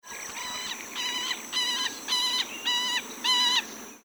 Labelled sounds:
African Jacana (Actophilornis africanus)
- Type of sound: flight call
- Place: Bushwillow Estate, Vaalkop Dam Nature Reserve, near Beestekraal, North West, South Africa
- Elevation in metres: 1000
- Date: 2016-01-02 08:00
- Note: A short sequence of a bird flying overhead about 10 m up, from one pond to another